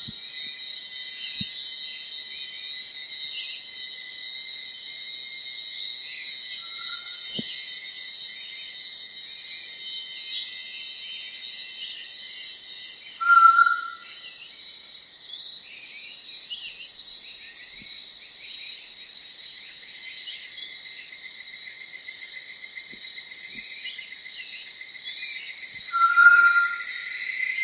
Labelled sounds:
Thicket Tinamou (Crypturellus cinnamomeus)
- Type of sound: song